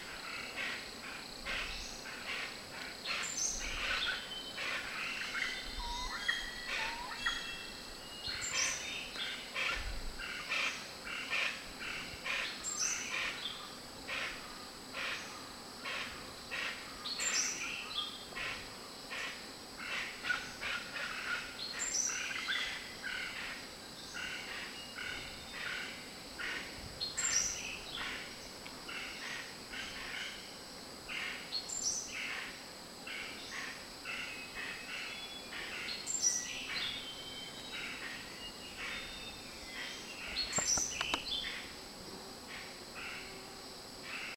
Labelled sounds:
Plain Chachalaca (Ortalis vetula)